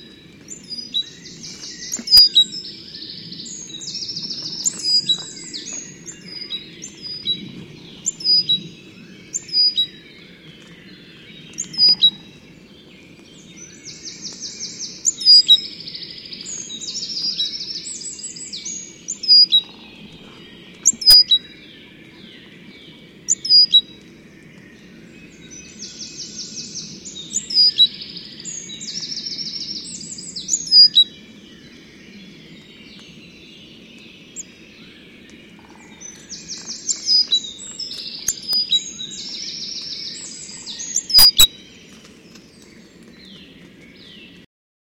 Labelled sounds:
Coal Tit (Periparus ater)
- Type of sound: call